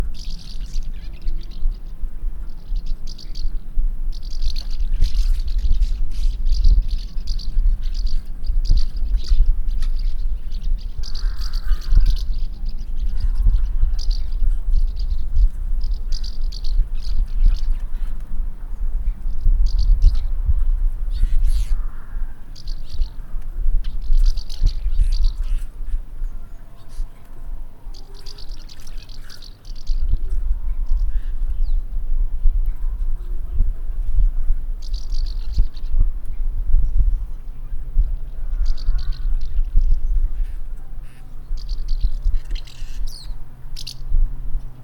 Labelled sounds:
Common House Martin (Delichon urbicum)
- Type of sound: flight call
- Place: Marki, Wołomin County, Masovian Voivodeship, Poland
- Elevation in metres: 80
- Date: 2014-08-10 18:00